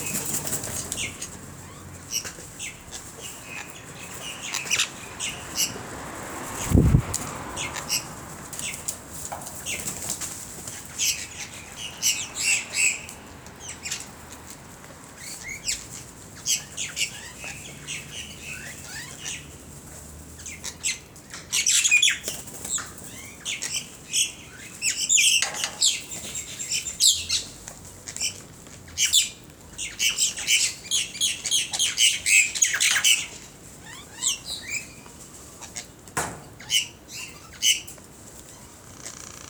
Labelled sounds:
Common Myna (Acridotheres tristis)
- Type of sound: song